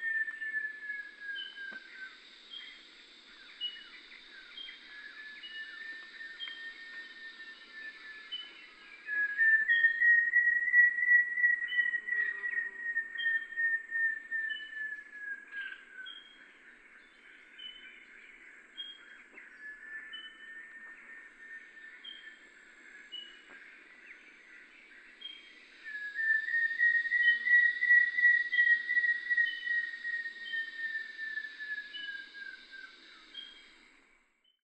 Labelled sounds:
Chocolate-backed Kingfisher (Halcyon badia)
- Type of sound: song